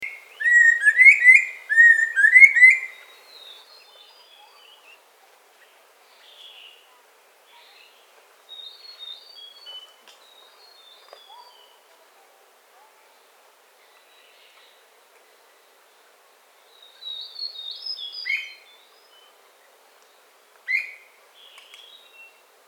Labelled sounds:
Greater Necklaced Laughingthrush (Pterorhinus pectoralis)
- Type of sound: call, song
- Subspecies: picticollis
- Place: near Jianning Sanming, Fujian China, China
- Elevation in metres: 900
- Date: 2016-05-12 07:00